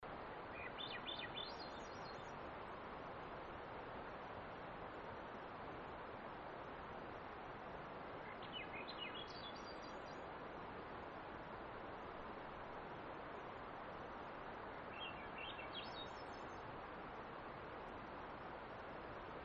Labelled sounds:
Swainson's Thrush (Catharus ustulatus)
- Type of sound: song
- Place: Kantishna Airstrip (K5Z5), Denali National Park, AK, United States
- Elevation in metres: 459
- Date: 2015-06-13 00:43
- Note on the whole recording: Beside the Kantishna Airport, a dirt airport that runs along Moose Creek. Site was located in the open, grassy apron of the runway. Alder and Balsam Poplar form a dense vegetation beyond the maintained area